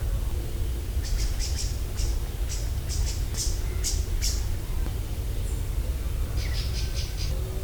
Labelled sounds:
Pale-breasted Thrush (Turdus leucomelas)
- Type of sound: alarm call
- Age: adult
- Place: Sede campestre da ADUFG, Hidrolândia, Goiás, Brazil
- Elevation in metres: 750
- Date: 2023-06-24 6:40
- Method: in the hand